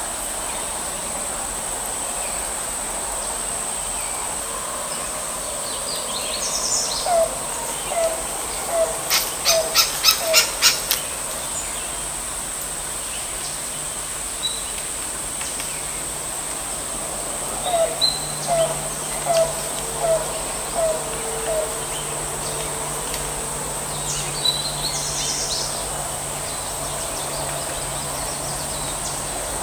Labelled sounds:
Yellow-billed Cuckoo (Coccyzus americanus)
- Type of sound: call